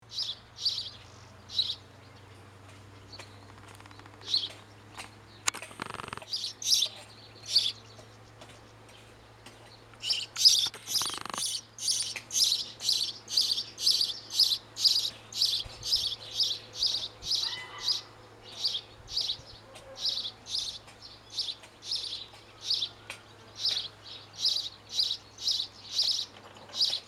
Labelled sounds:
Eurasian Tree Sparrow (Passer montanus)
- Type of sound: song
- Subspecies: montanus
- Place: Toky, Pidvolochys'kyi district, Ternopil's'ka oblast, Ukraine
- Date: 2022-05-11 16:12